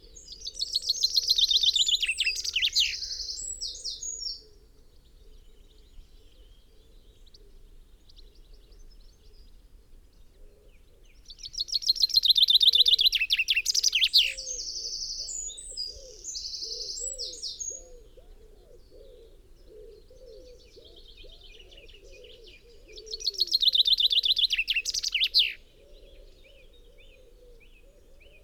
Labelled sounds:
Common Chaffinch (Fringilla coelebs)
- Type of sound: song